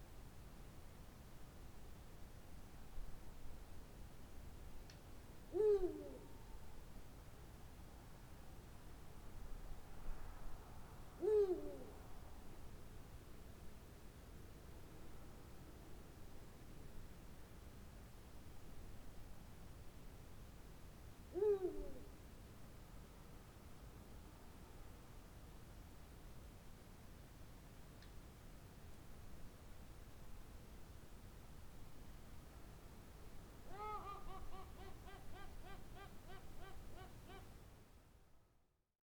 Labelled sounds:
Eurasian Eagle-Owl (Bubo bubo)
- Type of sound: song